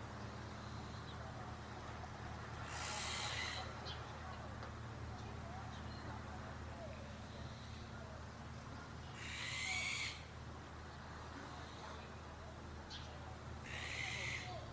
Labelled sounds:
Iberian Magpie (Cyanopica cooki)
- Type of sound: call